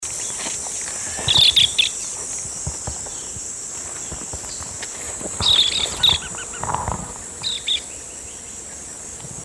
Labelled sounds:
Baird's Sandpiper (Calidris bairdii)
- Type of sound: call
- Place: Pastaza: Isla Sharamentsa, Río Pastaza, Ecuador
- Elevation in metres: 260
- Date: 1996-10-23 8:30